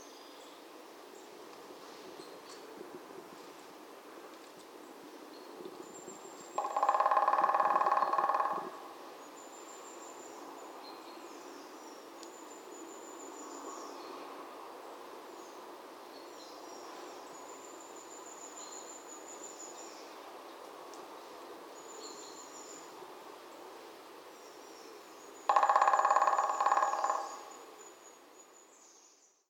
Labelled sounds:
Black Woodpecker (Dryocopus martius)